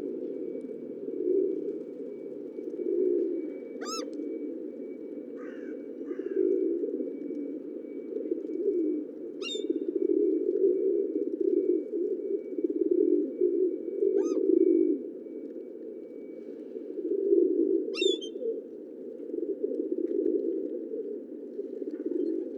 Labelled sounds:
Rock Dove (Columba livia)
- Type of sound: song